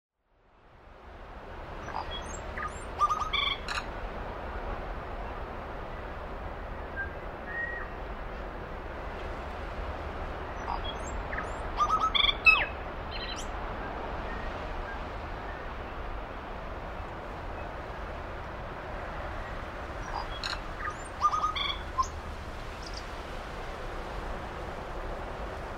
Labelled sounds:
Tui (Prosthemadera novaeseelandiae)
- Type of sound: song
- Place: Pilgrims Cottage, Oban, Southland District, Southland, New Zealand
- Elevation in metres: 20
- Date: 2016-12-19 05:00